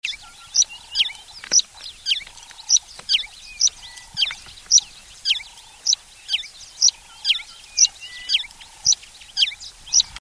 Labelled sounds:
Cape Sparrow (Passer melanurus)
- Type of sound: call
- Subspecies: damarensis
- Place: Rooibank, Namibia
- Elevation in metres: 130
- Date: 2009-11-12 06:02